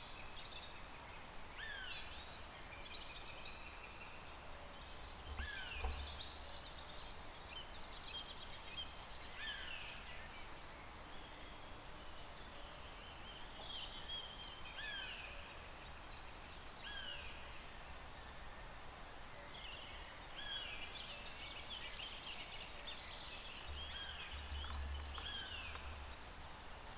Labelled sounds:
Northern Goshawk (Accipiter gentilis)